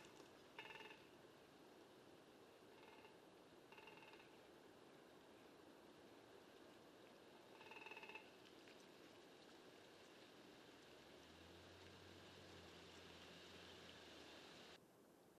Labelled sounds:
Arizona Woodpecker (Leuconotopicus arizonae)
- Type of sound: drumming